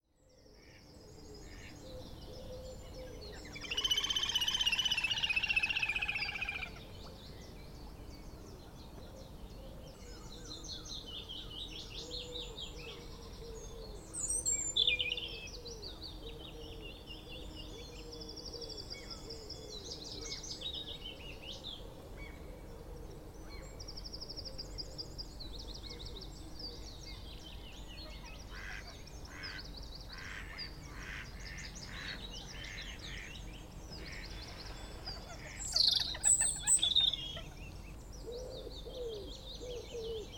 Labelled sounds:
Little Grebe (Tachybaptus ruficollis)
- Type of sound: call, song
- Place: Ireland, Ards and North Down, Northern Ireland, United Kingdom
- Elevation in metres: 30
- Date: 2019-04-09 10:00
- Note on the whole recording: The clip opens and closes with a few quacks from a female Mallard. Little Grebe calls twice – first at 0:03 seconds (hereafter ‘s’ and, for minutes, ‘m’) and then, a lot louder, at 0:45 s. The whinny sound starts suddenly, rapidly hits a peak and then seems to slow to a finish. In reality, it doesn’t slow at all; it just loses loudness towards the end. Several pairs were in the area, most of them fussing over nesting activity. There was lots of calling between pairs. Sometimes the whinny of one of a pair prompted its mate to join in. The result sounded like a duet but the timing suggested that the doubled-up sound was nothing more than two birds calling at once, without coordination. Willow Warbler song can be heard at 0:10 s and also 0:20 s; two singers can be distinguished not long after 1:00 m. A Robin sings at 0:14 s and 0:35 s. Typical of Robin, the broadcast is over and done with briefly: short, sweet, full of promise but then no development. Passing Common Gulls – flying overhead – can be heard from 0:19 s for the next few seconds. Animated sounds at 0:35 s are probably from Little Grebes. A Woodpigeon starts to deliver its trademark verses at 0:38 s but is drowned out by exclamations from a Mute Swan at 0:44 s. The earlier splash at 0:40 s is presumably made by the Mute Swan too. Complete Woodpigeon verses can be heard from one individual at 1:08 s (to 1m 20s), answered by another at 1:22 s. If you are interested, the ‘secret code’ in Woodpigeon’s song construction is as follows. First verse: four notes, analogous to ‘who cooks for you’. Second, third and occasionally a third verse: five notes, the second note is additional to the four of the first verse, analogous to ‘who NOW cooks for you’. Although I have emphasised the ‘now’ note, this is only to point it out as the extra note. Finally – and this is optional and determined by the bird – there may be a final note, after the last verse. If you want to try all this out, listen to the first Woodpigeon that runs from 1:08 s and, following the four-note opening verse, gives three five-note verses and the single concluding hoot. As soon as the first bird stops, it is answered by another at 1:22 s. This is typical: Woodpigeons always take it in turns to ‘sing’. The second bird almost follows the same sequence as the first bird. The only difference is that it gives two five-note verses, not three. After the loudest Little Grebe whinny at 0:45 s, a Great Tit calls a few times at 0:49 s. The final newcomer is a Chiffchaff that sings twice: at 1:11 s and then again at 1:29 s. Although Ireland’s two common leaf warblers – Willow Warbler and Chiffchaff – look almost identical in spring (they are more easily distinguished in autumn), their songs are totally different. You can hear them in quite close proximity on the clip. First the somewhat shrill ‘Bee Gees’ cascading burst of Willow Warbler at 0:59 s, then the clip-clop series of Chiffchaff at 1:11 s. If you listen after the final Chiffchaff that ends at 1:33 s, you can hear a faint Willow Warbler hot on its heels. Chiffchaff does not sing ‘chiff – chaff’ in the way that a Cuckoo really does go ‘cuc-koo’. The sequence is a run of between, say, 7 and 13 notes that sound closely similar but which do not quite match – even though two or three ‘perfect copy notes’ might feature consecutively. It is as though the bird tries to get each note the same but never pulls it off. The second part of the bird’s scientific name (collybita) is derived from either Latin or Greek and translates as money-changer. The connotation is intended to reflect the song’s chinking rhythm of counting out coins. To my ears, that is still the best analogy. Once again, the early naturalists were on the money!